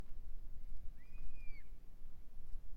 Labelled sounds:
Bonelli's Eagle (Aquila fasciata)
- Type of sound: flight call
- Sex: female
- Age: adult
- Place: Priorat (near La Figuera), Tarragona, Catalunya, Spain
- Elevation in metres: 600
- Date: 2020-02-01 16:00
- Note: Flight call of the female. There are one golden eagle in the area